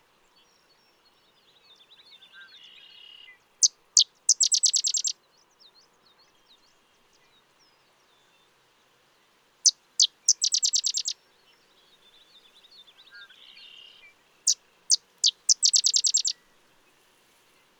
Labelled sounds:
Sedge Wren (Cistothorus stellaris)